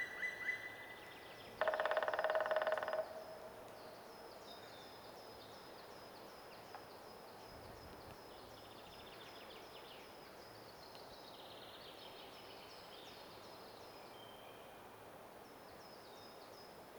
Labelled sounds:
Black Woodpecker (Dryocopus martius)